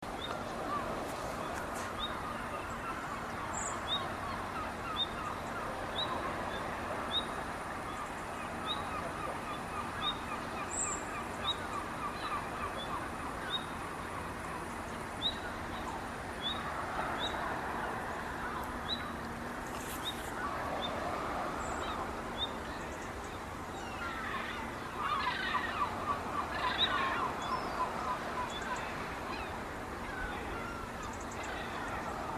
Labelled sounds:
Common Nightingale (Luscinia megarhynchos)
- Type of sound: call
- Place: Praia Dona Ana (near Lagos), Faro, Portugal
- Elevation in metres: 0
- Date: 2019-08-22 07:18
- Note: Em passagem migratória outonal